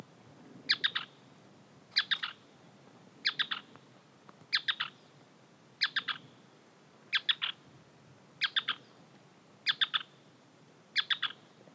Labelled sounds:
Zimmer's Tapaculo (Scytalopus zimmeri)
- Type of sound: song
- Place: Padcaya (near Garrapatas), Aniceto Arce, Tarija Department, Bolivia
- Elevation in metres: 2800
- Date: 2021-07-04 14:20
- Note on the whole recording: once the bird was singing there was no need of playback anymore